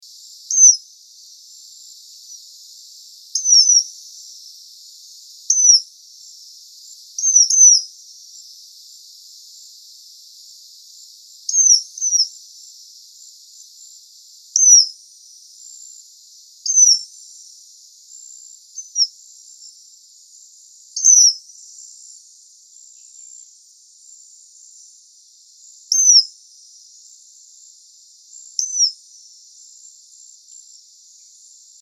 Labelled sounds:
Long-tailed Starling (Aplonis magna)
- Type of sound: call
- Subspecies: magna
- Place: Biak Island, Indonesia
- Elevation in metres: 30
- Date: 2009-07-20